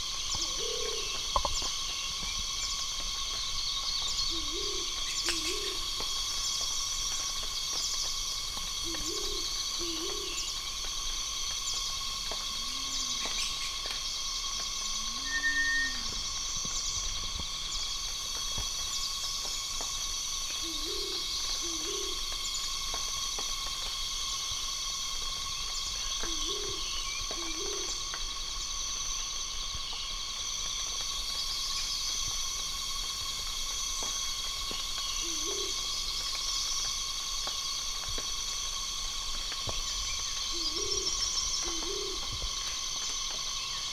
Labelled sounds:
Seram Imperial Pigeon (Ducula neglecta)
- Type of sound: song
- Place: near Wahai, Manusela National Park, Seram, Maluku, Indonesia
- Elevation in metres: 600
- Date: 2017-10-16